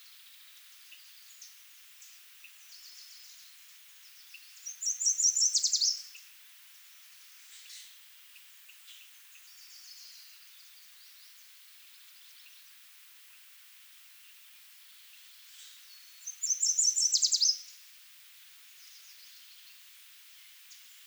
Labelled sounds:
American Yellow Warbler (Setophaga aestiva)
- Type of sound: song
- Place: Camp Henry (near Wheatley), Essex County, Ontario, Canada
- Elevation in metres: 180
- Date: 2023-05-16 14:30